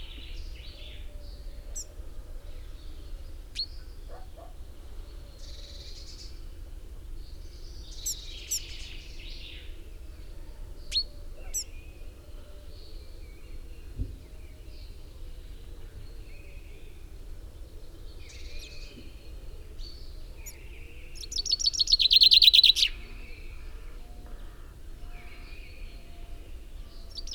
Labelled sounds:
Common Chaffinch (Fringilla coelebs)
- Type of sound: song